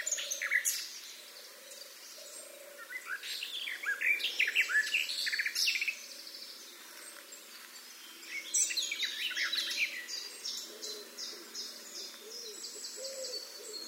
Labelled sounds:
Garden Warbler (Sylvia borin)
- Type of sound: song